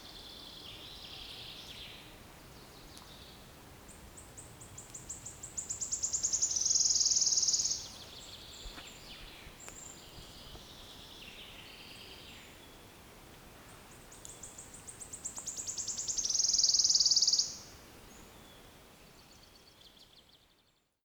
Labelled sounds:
Wood Warbler (Phylloscopus sibilatrix)
- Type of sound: song